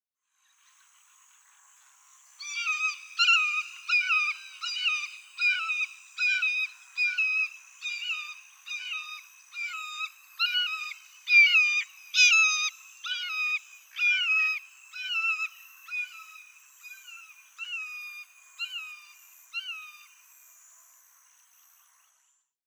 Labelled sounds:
Red-shouldered Hawk (Buteo lineatus)
- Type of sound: flight call
- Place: Orlando Wetlands, Christmas, Orange County, Florida, United States
- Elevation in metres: 0
- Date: 2013-06-18 07:33